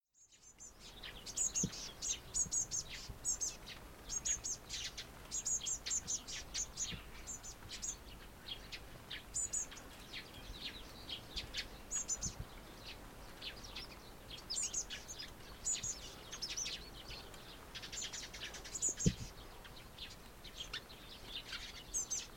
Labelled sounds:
Azure Tit (Cyanistes cyanus)
- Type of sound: call
- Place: Tuul River, near Hustai NP (approximate location), Mongolia
- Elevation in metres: 1100
- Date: 2019-07-08 14:00
- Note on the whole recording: Calls of family group, adult feeding juveniles, in riverside willows. Two cuts of same group